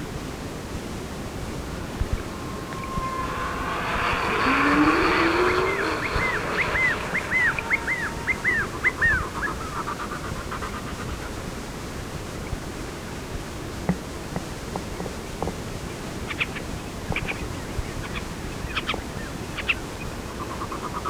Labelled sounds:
Noble Snipe (Gallinago nobilis)